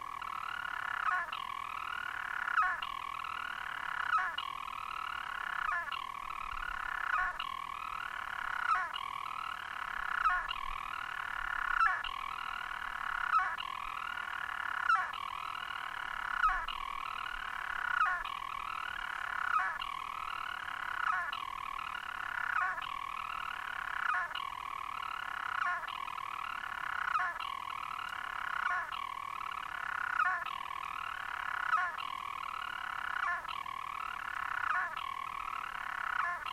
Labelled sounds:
European Storm Petrel (Hydrobates pelagicus)
- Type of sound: song